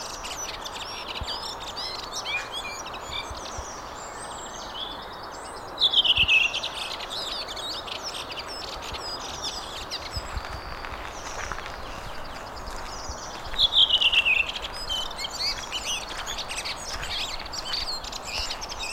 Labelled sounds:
Redwing (Turdus iliacus)
- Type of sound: song